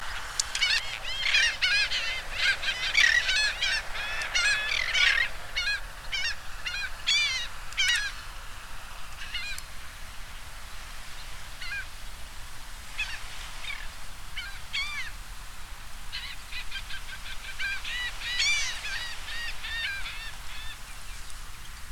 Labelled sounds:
Laughing Gull (Leucophaeus atricilla)
- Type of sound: call
- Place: Peninsula de Araya, Sucre, Venezuela
- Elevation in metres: 0
- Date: 2003-07-28 09:00
- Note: ID certainty 100%. (Archiv. tape 172 side B track 35 seq. B)